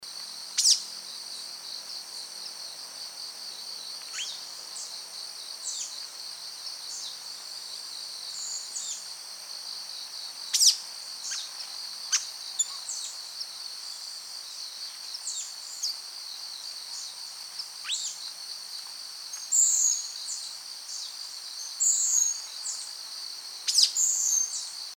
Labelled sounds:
McGregor's Cuckooshrike (Malindangia mcgregori)
- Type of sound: call
- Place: New Bataan, Compostela Valley, Davao Region, Philippines
- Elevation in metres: 1200
- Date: 2020-02-15 08:14